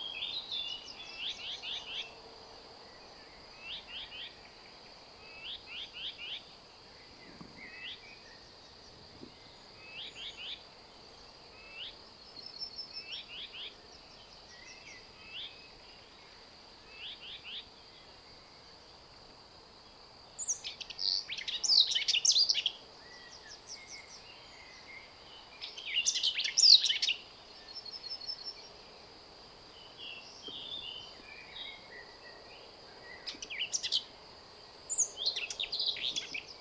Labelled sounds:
Common Whitethroat (Curruca communis)